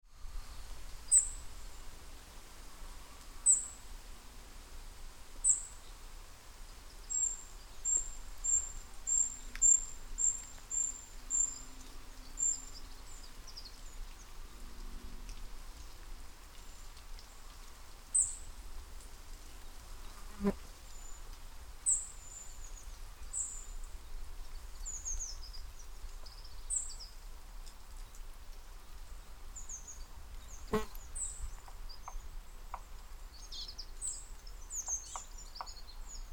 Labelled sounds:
Spotted Flycatcher (Muscicapa striata)
- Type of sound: begging call
- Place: Gmina Janowo, Nidzica County, Warmian-Masurian Voivodeship, Poland
- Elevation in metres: 140
- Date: 2019-07-20 09:00